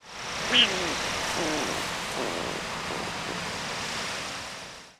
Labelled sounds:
Water Rail (Rallus aquaticus)
- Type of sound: call
- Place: Douz, Kebili, Tunisia
- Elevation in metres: 40
- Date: 2016-02-12 17:00
- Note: Low-pass filtered (4000Hz, 6dB)